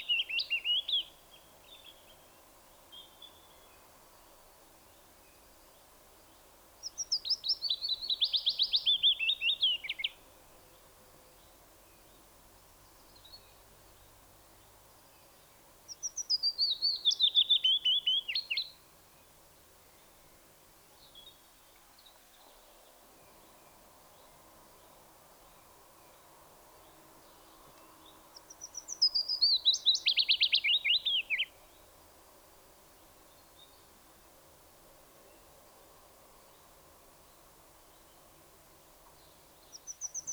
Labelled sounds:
Willow Warbler (Phylloscopus trochilus)
- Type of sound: song